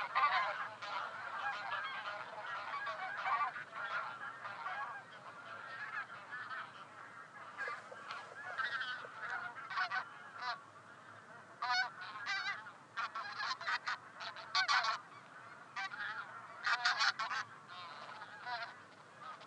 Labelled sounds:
Taiga Bean Goose (Anser fabalis)
- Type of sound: call